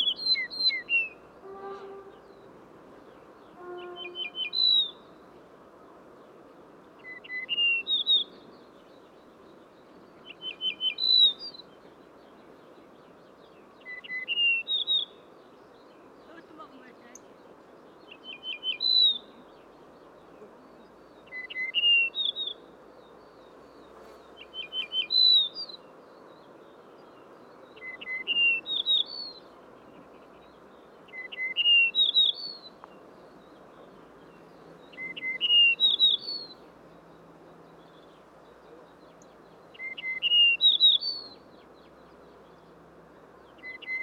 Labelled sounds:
Yellow-breasted Bunting (Emberiza aureola)